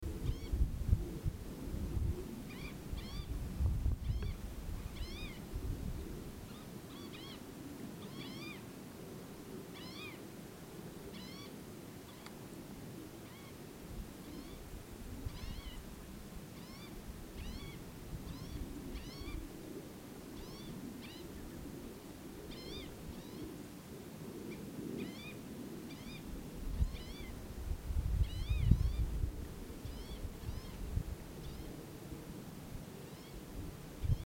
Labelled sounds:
Green-tailed Towhee (Pipilo chlorurus)
- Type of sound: call
- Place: Arizona (near Oracle), Pinal County, Arizona, United States
- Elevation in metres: 1300
- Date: 2017-01-08 10:00
- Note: I was walking in a wash in oak grassland. The birds were near each other on a brushy grassy slope under a big oak. I could only get to about 40 feet to the birds so the recording is slightly less audible. I came on the birds after many other birds flushed so the towhees were likely quite alert, yet still close to the ground and moving slowly uphill